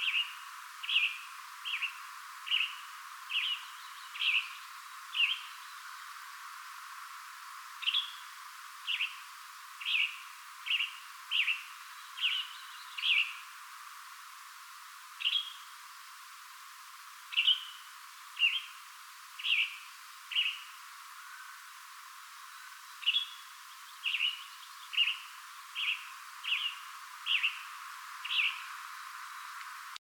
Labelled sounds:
Western Tanager (Piranga ludoviciana)